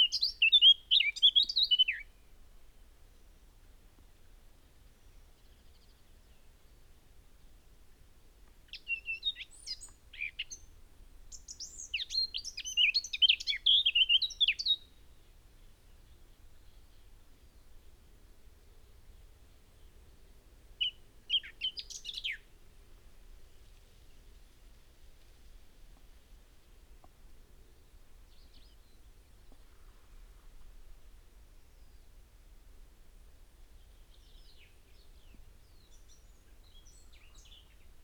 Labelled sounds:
Eurasian Blackcap (Sylvia atricapilla)
- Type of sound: song